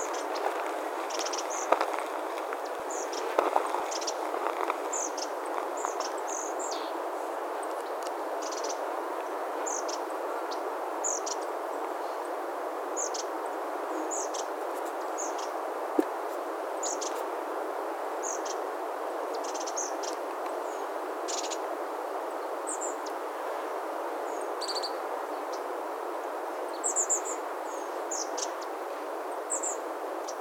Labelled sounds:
Mexican Chickadee (Poecile sclateri)
- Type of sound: call